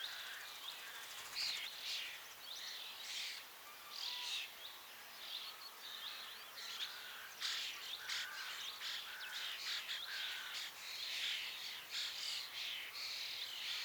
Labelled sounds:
Common Starling (Sturnus vulgaris)
- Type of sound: begging call